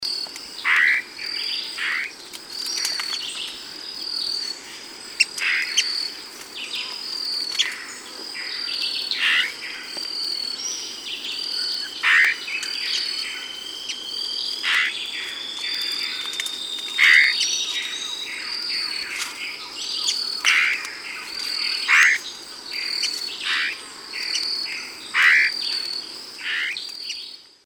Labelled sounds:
Spot-breasted Antvireo (Dysithamnus stictothorax)
- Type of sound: Call
- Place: Ubatuba, SP. Folha Seca, Brazil
- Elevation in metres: 30
- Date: 2001-09-09 08:29